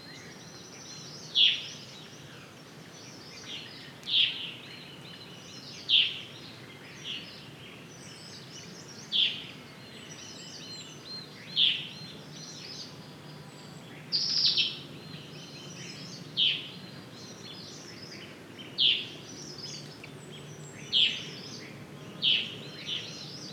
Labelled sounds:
Whiskered Yuhina (Yuhina flavicollis)
- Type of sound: call